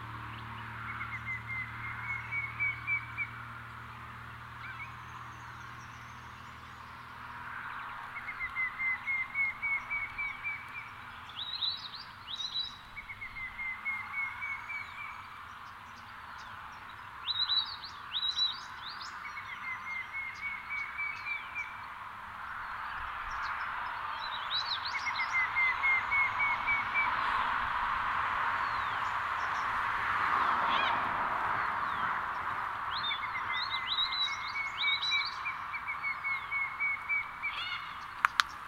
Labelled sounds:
Pallid Cuckoo (Cacomantis pallidus)
- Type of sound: call